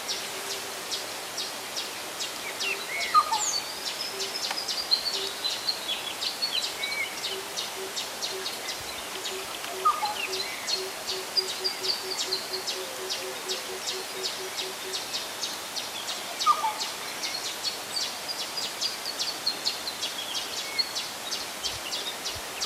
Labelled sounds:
Mountain Oriole (Oriolus percivali)
- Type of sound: song
- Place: Castle Forest Lodge, Mount Kenya Forest, Kirinyaga County, Kenya
- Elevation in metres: 2100
- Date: 2022-12-14 07:15